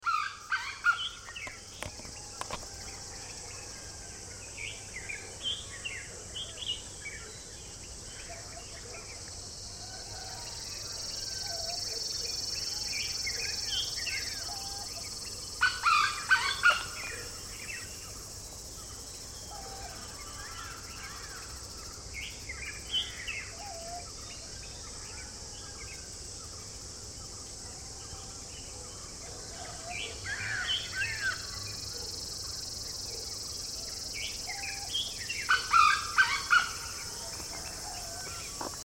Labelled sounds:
Grey Junglefowl (Gallus sonneratii)
- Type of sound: Song
- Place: Manipal, India
- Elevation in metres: 117
- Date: 2011-05-04 06:15